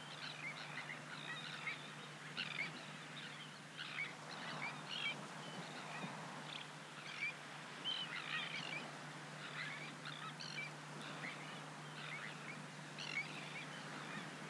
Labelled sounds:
Sandwich Tern (Thalasseus sandvicensis)
- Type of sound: flight call